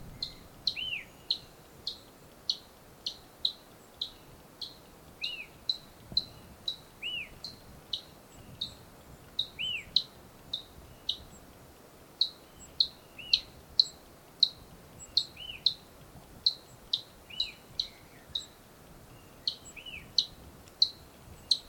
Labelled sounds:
White-throated Treerunner (Pygarrhichas albogularis)
- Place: Altos de Lircay, Chile
- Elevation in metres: 1400
- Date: 2022-12-19 11:00